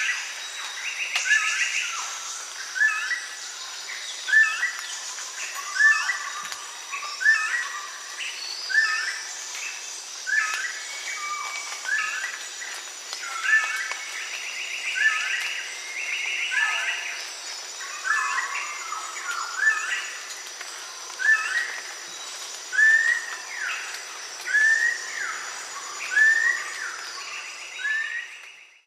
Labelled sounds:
Rufous-collared Kingfisher (Actenoides concretus)
- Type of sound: song